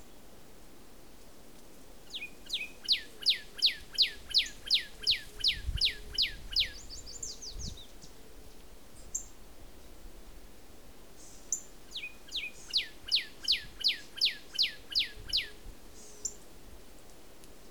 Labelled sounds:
Northern Cardinal (Cardinalis cardinalis)
- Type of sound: song